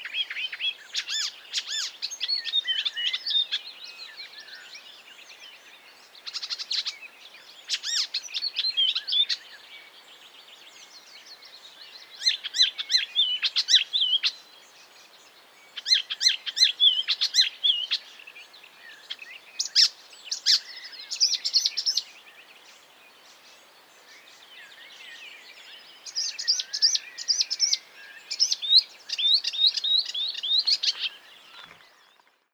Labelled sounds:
Icterine Warbler (Hippolais icterina)
- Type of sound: song